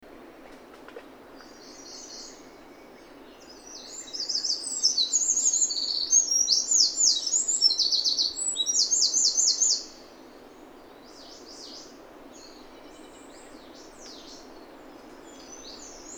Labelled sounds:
Eurasian Wren (Troglodytes troglodytes)
- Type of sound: song
- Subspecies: mosukei
- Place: Miyake-jima, lakeside (3), Japan
- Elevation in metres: 60
- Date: 2013-06-19 10:22
- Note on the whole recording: Singing from high in the canopy of tall woodland. Same individual as on XC155852